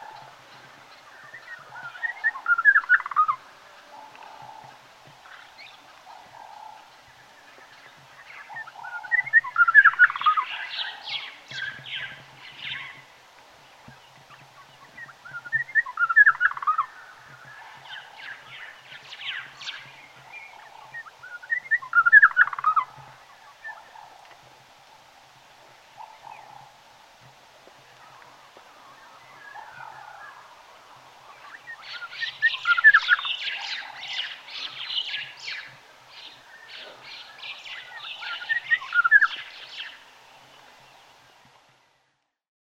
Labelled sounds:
Rockrunner (Achaetops pycnopygius)
- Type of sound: song